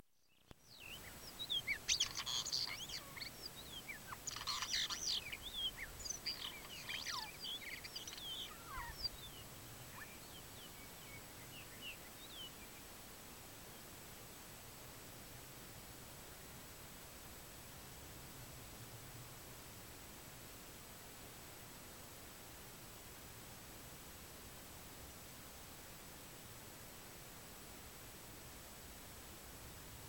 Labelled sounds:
Blue Rock Thrush (Monticola solitarius)
- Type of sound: song
- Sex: male
- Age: adult
- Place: Ribera d'Ebre (near Riba-roja d'Ebre), Tarragona, Catalunya, Spain
- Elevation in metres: 140
- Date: 2017-04-17 10:30
- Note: Recorded by trail camera